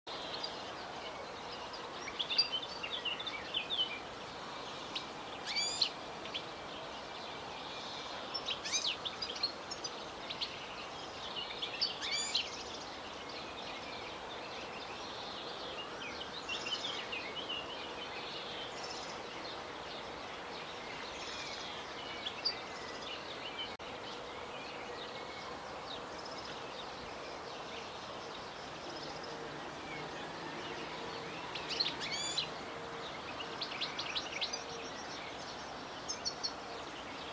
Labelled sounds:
European Goldfinch (Carduelis carduelis)
- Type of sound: call, flight call
- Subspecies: parva
- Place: parque del alamillo, sevilla, andalucía, Spain
- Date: 2015-05-10
- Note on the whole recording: Un gran parque periurbano en el que la práctica totalidad de la vegetación es autóptona. También se aprovechó la corriente del río Guadalquivir para construir dos lagunas. Por su gran tamaño, diversidad vegetal y cercanía al cauce del río tiene una gran diversidad de especies